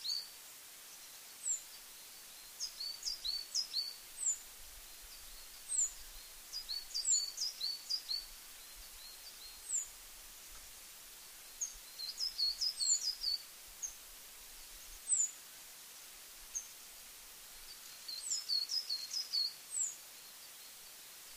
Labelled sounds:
Coal Tit (Periparus ater)